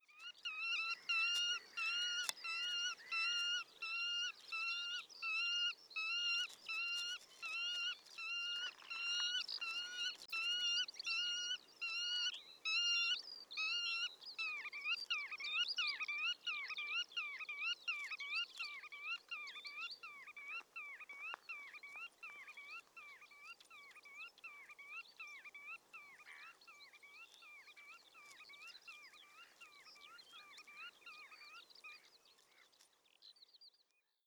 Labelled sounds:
Black-tailed Godwit (Limosa limosa)
- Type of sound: song
- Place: Arrondissement des Sables-d'Olonne (near La Barre-de-Monts), Vendée, Pays de la Loire, lim33, France
- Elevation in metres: 0
- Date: 2021-04-07 19:12